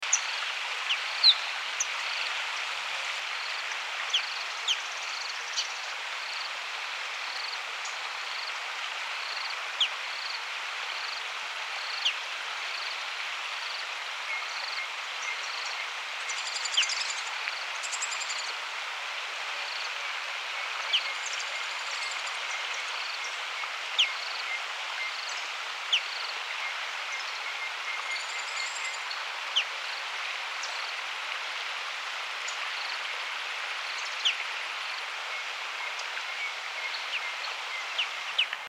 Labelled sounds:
Scarlet-chested Sunbird (Chalcomitra senegalensis)
- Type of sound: call
- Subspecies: gutturalis
- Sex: male
- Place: riverine miombo past Morogoro university, Morogoro Region, Tanzania
- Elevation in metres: 360
- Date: 2017-10-15 08:25